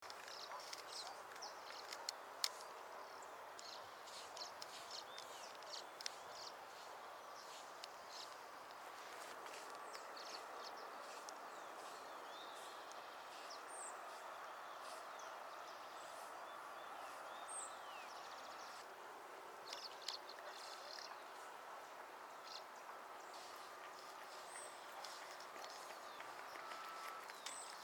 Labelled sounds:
Brown-bellied Swallow (Orochelidon murina)
- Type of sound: call
- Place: Cundinamarca, Bogotá D.C., Parque La Florida, Colombia
- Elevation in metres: 2500
- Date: 2016-05-04 07:45